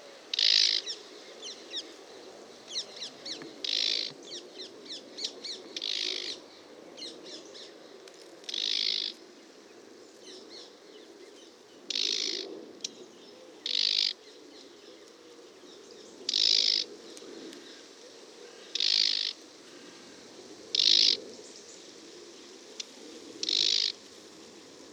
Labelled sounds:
Marsh Warbler (Acrocephalus palustris)